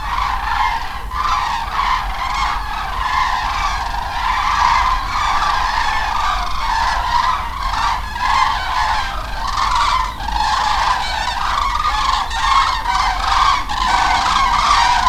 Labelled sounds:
Common Crane (Grus grus)